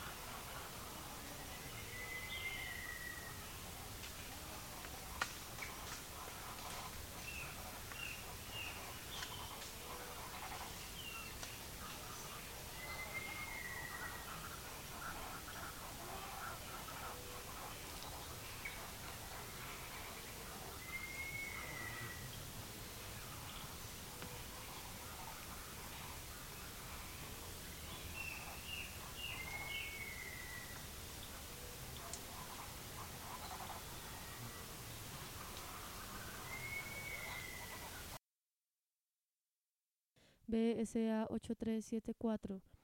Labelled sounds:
Little Tinamou (Crypturellus soui)
- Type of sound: song